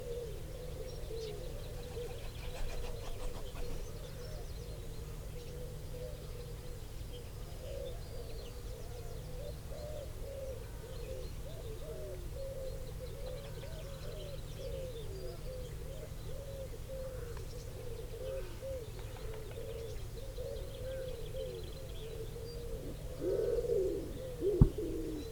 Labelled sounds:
Common Wood Pigeon (Columba palumbus)
- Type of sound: call, song
- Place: Ryedale District (near Helperthorpe), North Yorkshire, England, United Kingdom
- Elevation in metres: 80
- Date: 2018-07-18 05:16